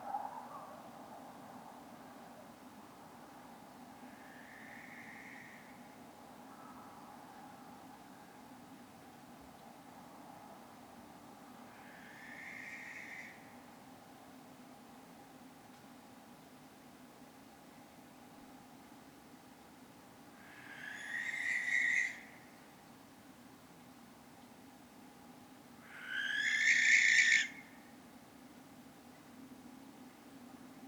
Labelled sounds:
Western Barn Owl (Tyto alba)
- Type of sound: call, flight call, nocturnal flight call
- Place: Great Britain (near Meppershall), Central Bedfordshire, England, United Kingdom
- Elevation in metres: 70
- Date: 2021-05-31 00:42
- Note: Recorder runs all night in garden in semi-rural Bedfordshire. Extract from a 10 call sequence